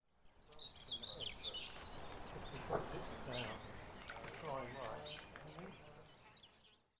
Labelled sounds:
Eurasian Penduline Tit (Remiz pendulinus)
- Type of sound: call
- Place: Borough of Swale (near Oare), Kent, England, United Kingdom
- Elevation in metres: 0
- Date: 2023-04-22 10:00